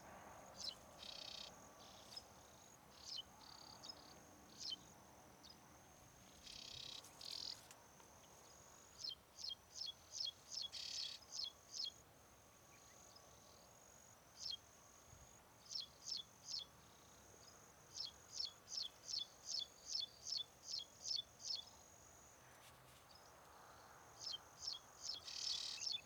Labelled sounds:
Graceful Prinia (Prinia gracilis)